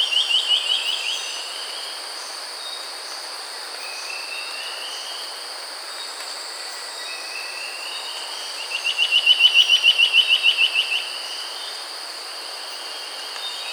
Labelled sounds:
Large Woodshrike (Tephrodornis virgatus)
- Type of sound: song